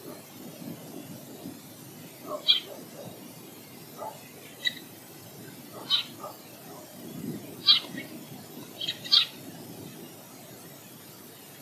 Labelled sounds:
Eurasian Tree Sparrow (Passer montanus)